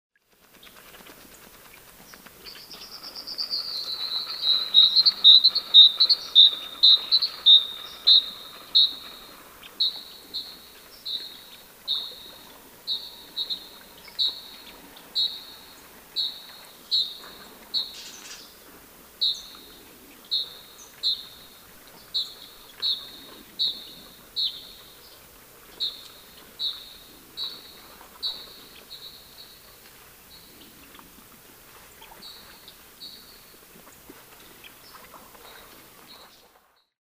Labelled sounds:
Canyon Wren (Catherpes mexicanus)
- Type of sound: call
- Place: Peña Blanca Lake, Arizona, United States
- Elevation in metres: 1200
- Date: 2018-01-09 07:47